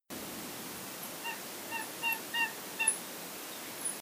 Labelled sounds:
Eurasian Coot (Fulica atra)
- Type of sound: nocturnal flight call
- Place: Tierra de Barros (near Hornachos), Badajoz, Extremadura, Spain
- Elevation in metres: 550
- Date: 2020-04-22 02:30
- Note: High-pass 500hz Noise-reduction -5db Normalized -12db Sound-trapped